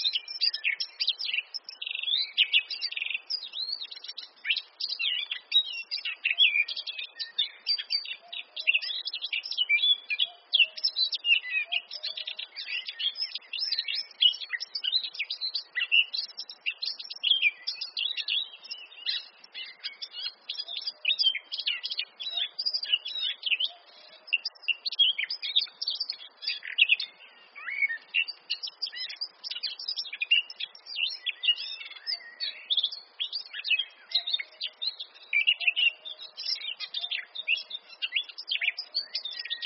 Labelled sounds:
Eurasian Blackcap (Sylvia atricapilla)
- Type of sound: song